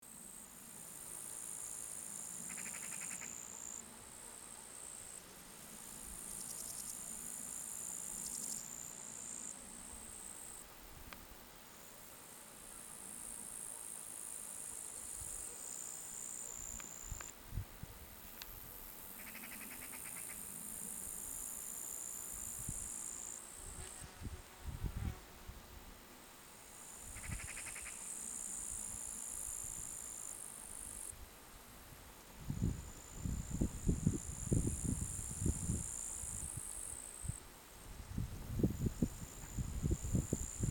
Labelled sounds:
Eurasian Magpie (Pica pica)
- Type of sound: call
- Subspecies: pica
- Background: Gold Grasshopper (Chrysochraon dispar)
- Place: Toky, Pidvolochys'kyi district, Ternopil's'ka oblast, Ukraine
- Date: 2017-07-09 19:03